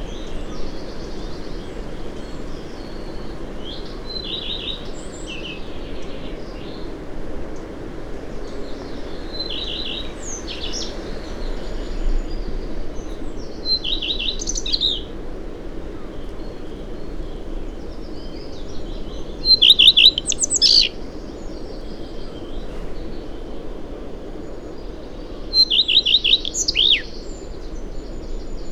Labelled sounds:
Common Redstart (Phoenicurus phoenicurus)
- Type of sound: song